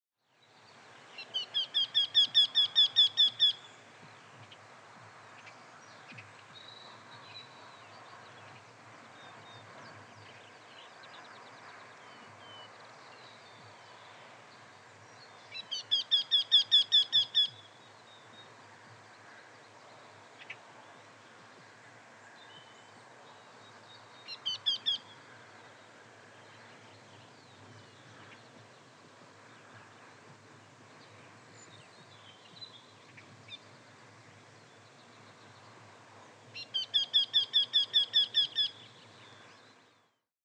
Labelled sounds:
Eurasian Wryneck (Jynx torquilla)
- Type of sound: song
- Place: Faxan, Uppsala, Sweden
- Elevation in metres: 50
- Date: 2012-05-02 08:10